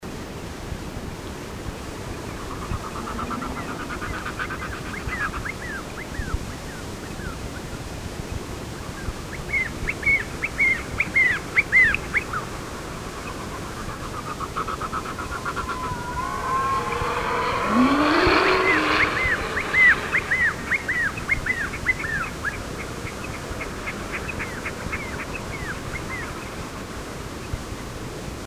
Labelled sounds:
Jameson's Snipe (Gallinago jamesoni)
- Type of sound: song
- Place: Tungurahua: 1 km SE Lag. del Tambo, Cordillera de los Llanganates, Ecuador
- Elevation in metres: 3700
- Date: 1992-05-04 21:00